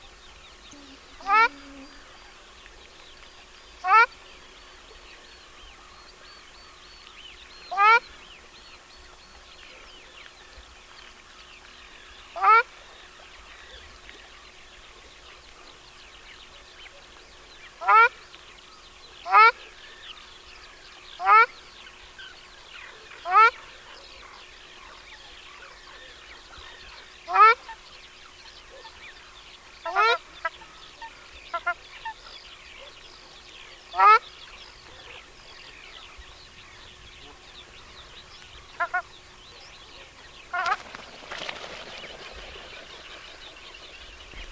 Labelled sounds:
Ruddy Shelduck (Tadorna ferruginea)
- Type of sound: call
- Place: Koko Nur, QingHai Lake, Qinghai province, China
- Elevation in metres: 3200
- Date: 2014-07-02 09:00